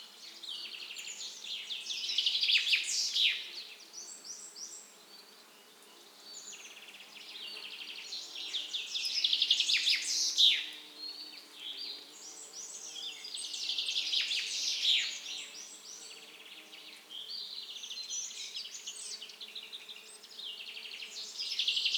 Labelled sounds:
Common Chaffinch (Fringilla coelebs)
- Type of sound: song